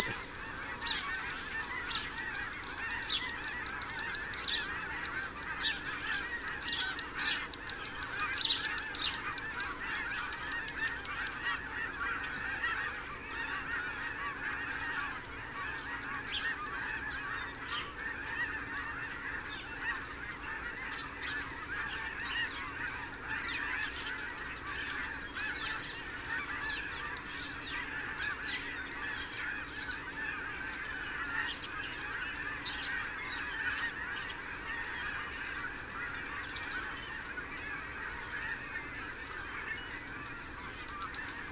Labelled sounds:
Snow Goose (Anser caerulescens)
- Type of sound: call, flight call
- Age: adult
- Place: Calipatria, Imperial County, California, United States
- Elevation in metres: -70
- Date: 2020-01-03 08:24